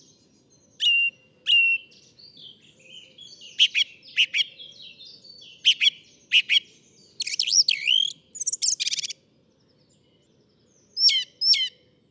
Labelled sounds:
Song Thrush (Turdus philomelos)
- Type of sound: song